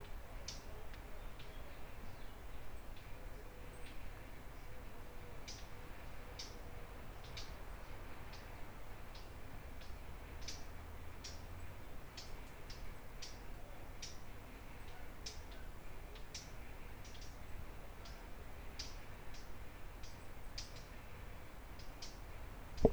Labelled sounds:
Eurasian Blackcap (Sylvia atricapilla)
- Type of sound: call
- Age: adult
- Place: Santo António, Portugal
- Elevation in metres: 20
- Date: 2023-03-25 10:38